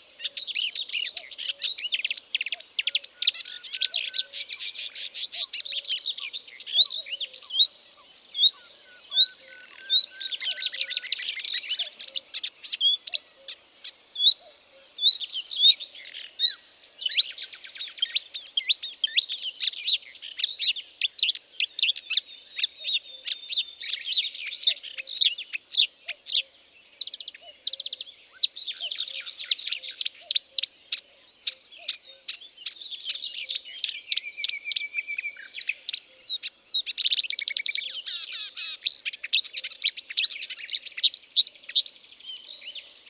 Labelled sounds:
Marsh Warbler (Acrocephalus palustris)
- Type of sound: song